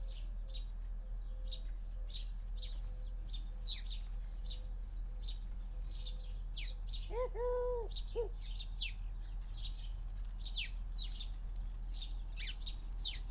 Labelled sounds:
Eurasian Collared Dove (Streptopelia decaocto)